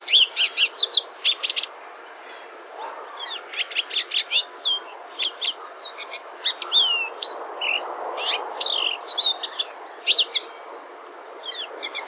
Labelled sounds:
Lesser Goldfinch (Spinus psaltria)
- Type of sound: Song
- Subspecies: hesperophila
- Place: Logan, Cache County, Utah, United States
- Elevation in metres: 1400
- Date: 2012-04-05 11:07
- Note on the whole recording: Some urban background noise filtered out